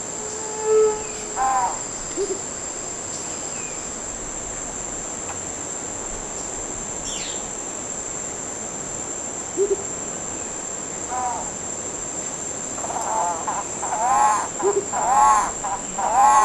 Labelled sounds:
Broad-billed Motmot (Electron platyrhynchum)
- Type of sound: song